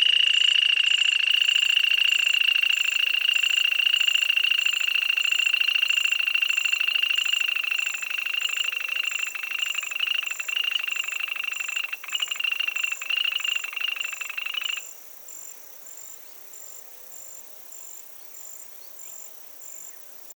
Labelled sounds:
Russet-crowned Crake (Rufirallus viridis)
- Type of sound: song